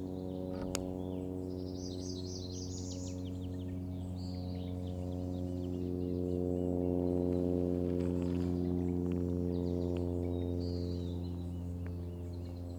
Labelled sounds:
Northern Parula (Setophaga americana)
- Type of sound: song